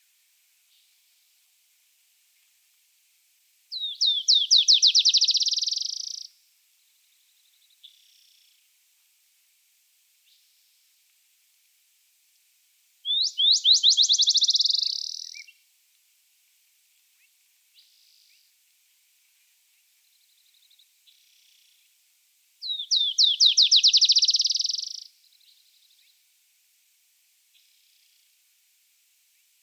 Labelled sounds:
Black-chinned Sparrow (Spizella atrogularis)
- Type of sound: song